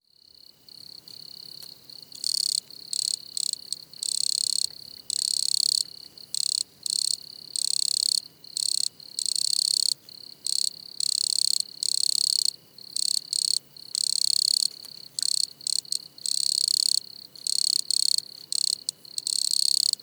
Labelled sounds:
Wood Cricket (Nemobius sylvestris)
- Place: Kreisfreie Stadt Jena (near Jena), Thuringia, Germany
- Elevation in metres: 340
- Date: 2023-08-20 04:30
- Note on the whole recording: In the gravel surrounding a building and just singing along. Several other individuals heard. Probably a waste to use 192kHz with the Rode NT-1... I need a better mic for ultrasonic